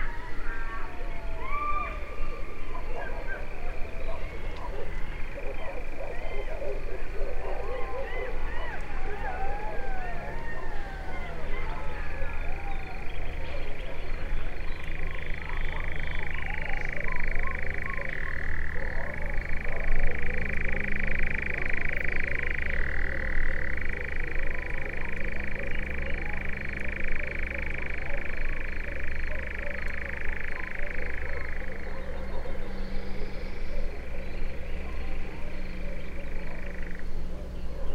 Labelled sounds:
European Nightjar (Caprimulgus europaeus)
- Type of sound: song
- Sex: male
- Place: Masally, Masally, Azerbaijan
- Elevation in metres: 120
- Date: 2013-05-13 04:30
- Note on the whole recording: Introduction of Jackal (Canis aureus) family